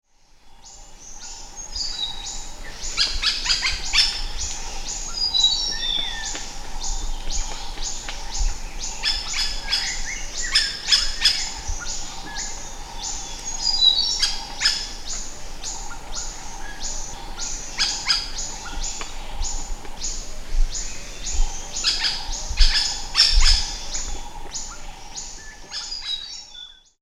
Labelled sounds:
Bay Woodpecker (Blythipicus pyrrhotis)
- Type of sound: call
- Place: Cuc Phuong, Vietnam
- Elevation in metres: 200